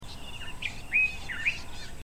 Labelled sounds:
Dark-capped Bulbul (Pycnonotus tricolor)
- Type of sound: song
- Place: Ezemvelo NR, South Africa
- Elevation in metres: 800
- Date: 2008-12-06 09:00